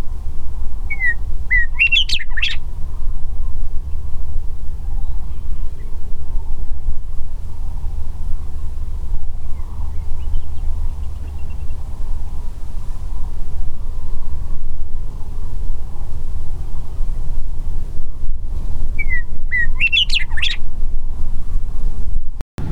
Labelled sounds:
Western Meadowlark (Sturnella neglecta)
- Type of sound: song